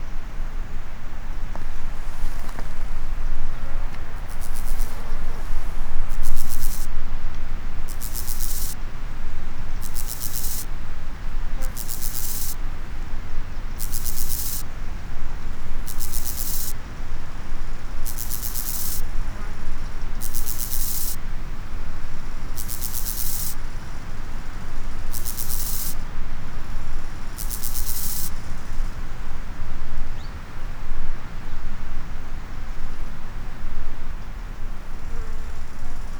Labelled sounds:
Chorthippus dorsatus
- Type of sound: calling song
- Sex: male
- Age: adult
- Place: Arrondissement de Vichy (near Le Breuil), Allier, Auvergne-Rhône-Alpes, France
- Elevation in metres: 320
- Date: 2023-09-08 15:30